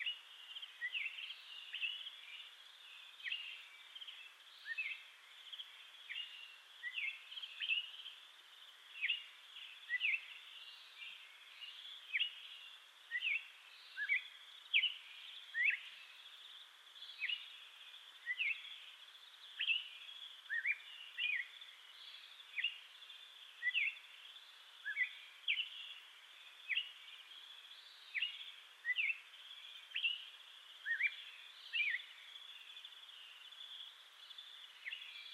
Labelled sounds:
Hepatic Tanager (Piranga hepatica)
- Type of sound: song